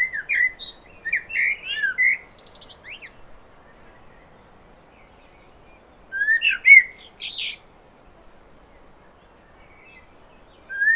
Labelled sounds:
Common Blackbird (Turdus merula)
- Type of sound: song